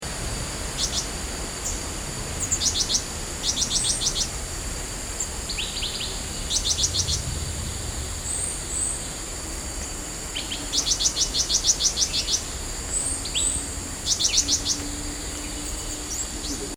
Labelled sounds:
Crimson-breasted Flowerpecker (Prionochilus percussus)
- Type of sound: call
- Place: Johor, Panti Forest Reserve, Bunker Trail, cKm5, Malaysia
- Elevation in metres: 50
- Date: 2017-02-19 10:18